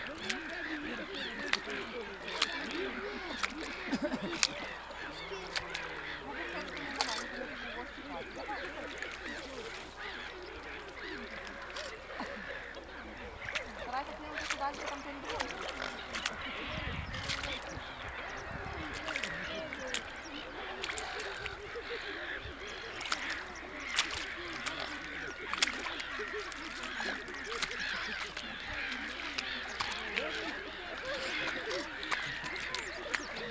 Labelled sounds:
Mute Swan (Cygnus olor)
- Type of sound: call